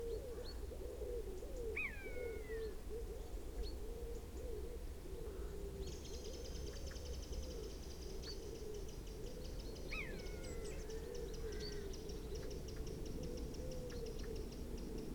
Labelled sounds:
Common Buzzard (Buteo buteo)
- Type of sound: call, flight call
- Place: Ryedale District (near West Lutton), North Yorkshire, England, United Kingdom
- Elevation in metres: 100
- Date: 2015-09-07 07:32
- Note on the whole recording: Buzzard calls ... not filtered ... parabolic ... background noise